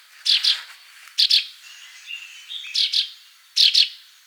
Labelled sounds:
Sultan Tit (Melanochlora sultanea)
- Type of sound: call
- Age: adult
- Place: Tinsukia (near Digboi), Upper Assam Division, Assam, India
- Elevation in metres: 190
- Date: 2024-02-10 08:00